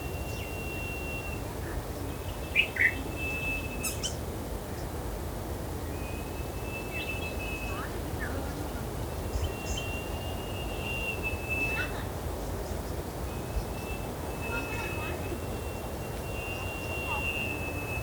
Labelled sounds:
Common Iora (Aegithina tiphia)